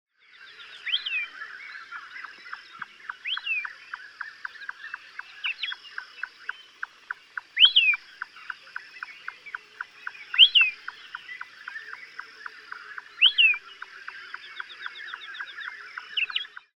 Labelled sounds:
Fülleborn's Longclaw (Macronyx fuelleborni)
- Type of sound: song
- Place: Kawambwa area, Luapula province, Zambia
- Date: 2016-09-17 05:30